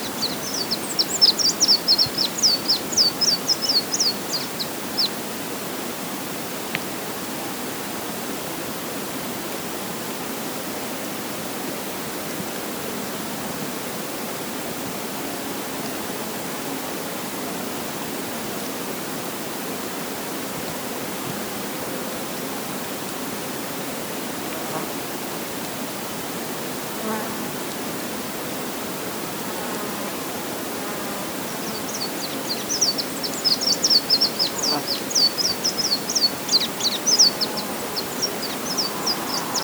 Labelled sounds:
Moustached Flowerpiercer (Diglossa mystacalis)
- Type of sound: song